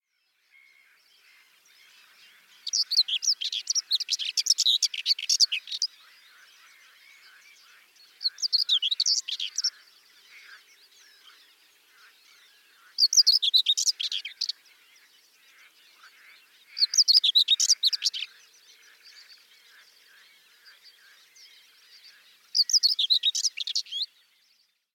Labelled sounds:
Common Whitethroat (Curruca communis)
- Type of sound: song
- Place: Neringa, Lithuania
- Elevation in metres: 5
- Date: 2005-05-26 10:00